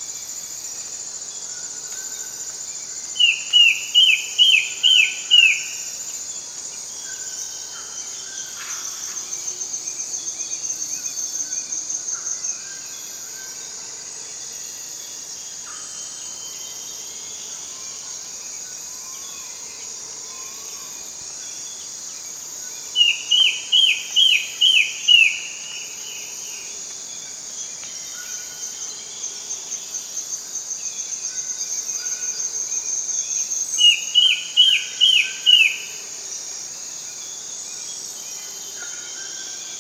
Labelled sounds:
Black-headed Antbird (Percnostola rufifrons)
- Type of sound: song